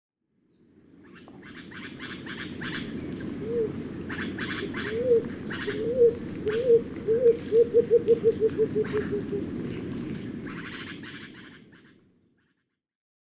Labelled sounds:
Many-colored Fruit Dove (Ptilinopus perousii)
- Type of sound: song
- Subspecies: mariae
- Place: Caqalai Island, Fiji
- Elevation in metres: 0
- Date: 2012-06-08 17:14
- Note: Bird singing from tree canopy. Recording equipment: Telinga Pro 7 stereo dat mic, sound devices 702